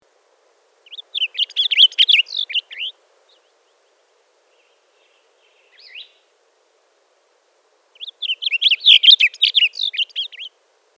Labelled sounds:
Blue Grosbeak (Passerina caerulea)
- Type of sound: song
- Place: Guadalupe Mountains National Park, Culberson Co., Texas, United States
- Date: 2009-05-15 10:40